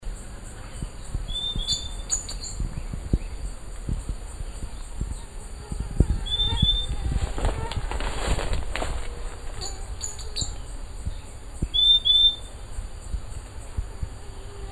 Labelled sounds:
Purple-throated Euphonia (Euphonia chlorotica)
- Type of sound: song
- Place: Piracicaba, São Paulo, Brazil
- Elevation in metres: 460
- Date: 2013-02-26 07:30